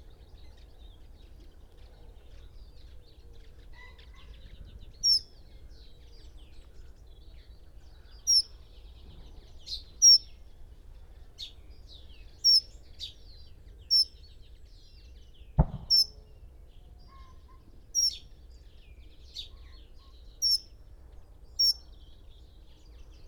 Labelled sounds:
Dunnock (Prunella modularis)
- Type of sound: call